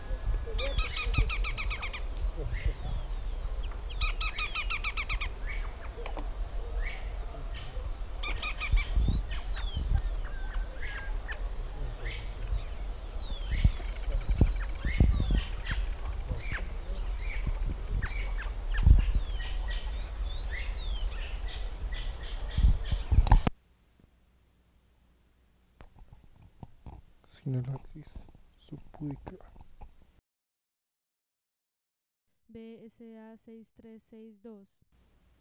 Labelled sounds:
Silvery-throated Spinetail (Synallaxis subpudica)